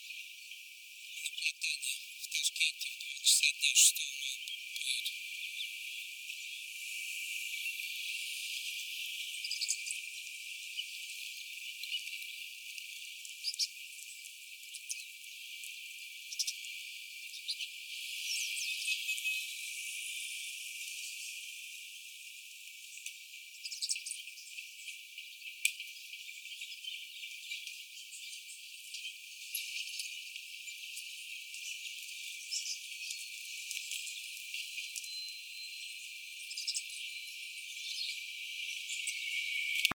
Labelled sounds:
Rosy Starling (Pastor roseus)